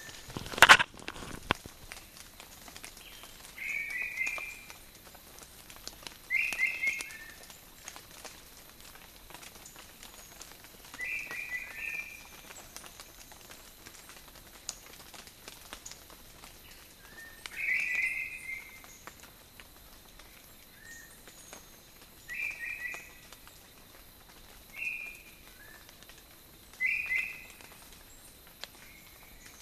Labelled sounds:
Brown Tinamou (Crypturellus obsoletus)
- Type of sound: song